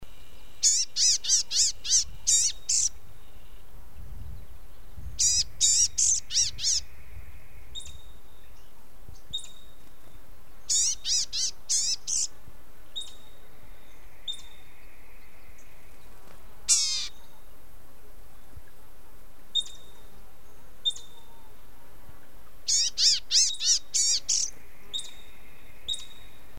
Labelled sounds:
Blue-grey Gnatcatcher (Polioptila caerulea)
- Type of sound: call, calls=song?
- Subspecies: obscura
- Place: Mexico Comondu, Baja Sur, Mexico
- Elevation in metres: 200
- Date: 2007-03-17 10:45